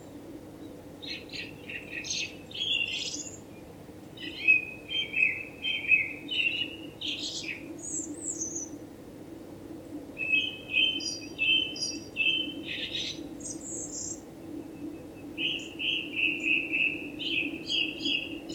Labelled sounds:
Song Thrush (Turdus philomelos)
- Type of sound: song